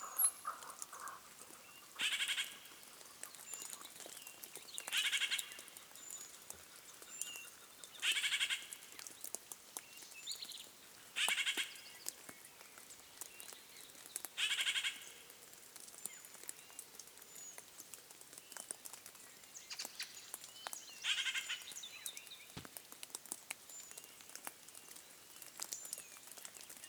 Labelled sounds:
White-winged Grosbeak (Mycerobas carnipes)
- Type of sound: call